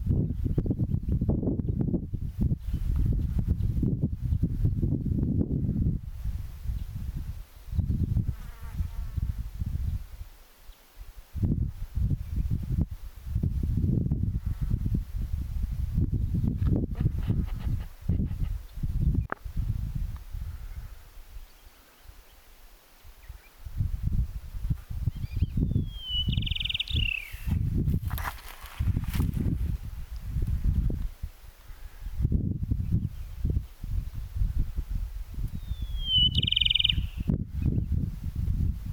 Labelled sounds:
African Rock Pipit (Anthus crenatus)
- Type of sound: song